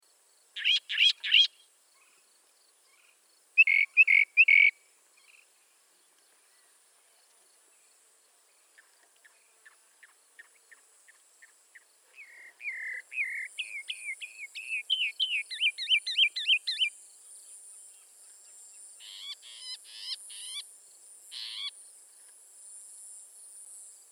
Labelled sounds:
Northern Mockingbird (Mimus polyglottos)
- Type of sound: song
- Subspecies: polyglottos
- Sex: male
- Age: adult
- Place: San Bernardino National Wildlife Refuge, Cochise County, Arizona, United States
- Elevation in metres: 1100
- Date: 2020-07-03 10:03
- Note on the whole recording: singing, changing perches many times involving brush piles, mesquites, and toward end a 4 m hackberry; imitations included Cassin's and Western Kingbirds, Ash-throated Flycatcher, Woodhouse's Scrub-Jay, I think Juniper Titmouse several times (incl. before last Scrub-Jay imitation), possibly Yellow-billed Cuckoo, Cactus Wren, Bullock's Oriole song, a number about which I was not sure; sunny, hot mid-morning; intervals shortened at 2:10 (16 seconds), 3:04 (4 seconds), and 5:01 (6 seconds) to remove partial annotations